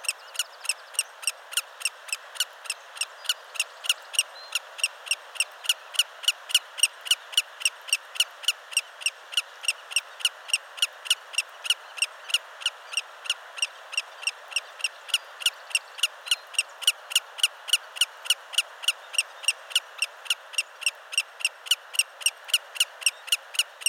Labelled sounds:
Willet (Tringa semipalmata)
- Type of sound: call